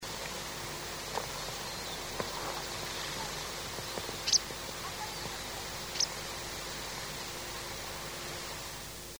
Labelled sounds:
Puna Pipit (Anthus brevirostris)
- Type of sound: flight call
- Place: Cusco: Laguna Pampamarca (Tungasuca), Peru
- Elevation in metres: 3700
- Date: 1983-12-16